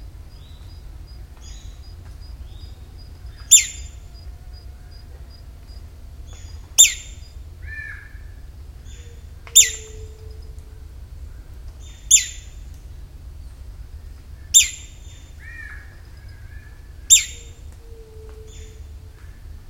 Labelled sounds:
Russet-winged Spadebill (Platyrinchus leucoryphus)
- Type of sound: call